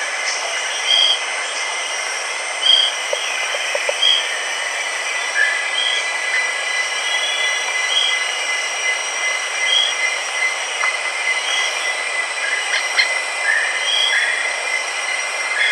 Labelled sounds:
Hairy-backed Bulbul (Tricholestes criniger)
- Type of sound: begging call